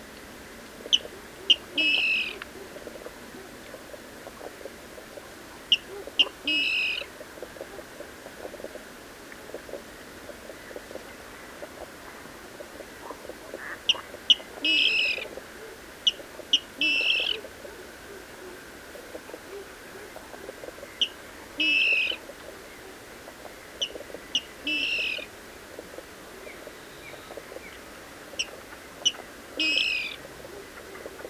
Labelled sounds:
Water Rail (Rallus aquaticus)
- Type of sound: song